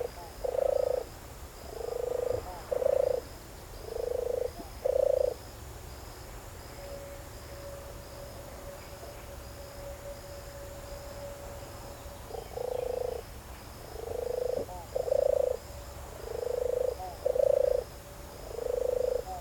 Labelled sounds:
European Turtle Dove (Streptopelia turtur)
- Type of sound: song